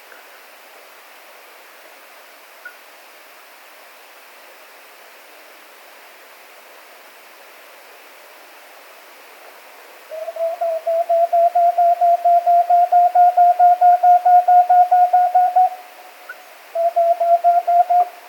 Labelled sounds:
Boreal Owl (Aegolius funereus)